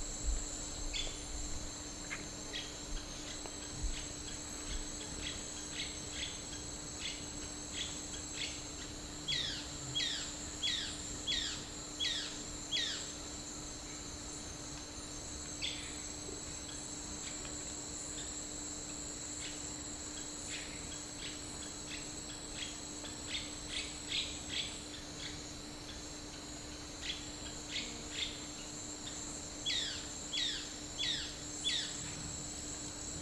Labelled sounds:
Ochre-bellied Flycatcher (Mionectes oleagineus)